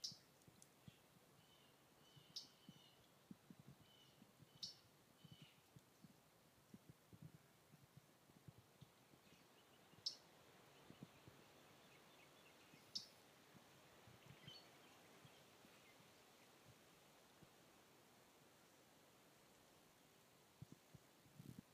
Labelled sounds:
Louisiana Waterthrush (Parkesia motacilla)
- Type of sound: call
- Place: Sabine Woods, Texas, United States
- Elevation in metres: 0
- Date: 2016-04-04 14:00